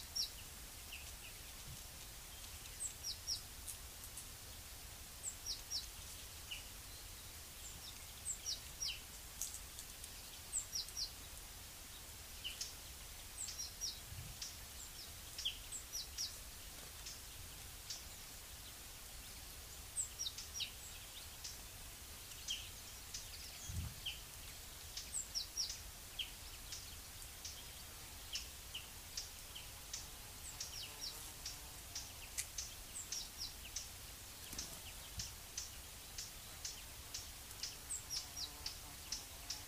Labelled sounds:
Great Tit (Parus major)
- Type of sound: call